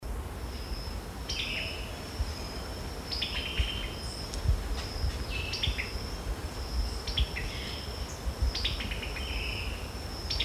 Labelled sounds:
Summer Tanager (Piranga rubra)
- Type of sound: call
- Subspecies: rubra
- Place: Magdalena: San Lorenzo ridge, Sierra Nevada de Santa Marta, Colombia
- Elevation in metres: 1780
- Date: 2007-02-06 15:30
- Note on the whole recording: Humid forest. Krabbe (2008) cut 1. Tape reference: B 212-229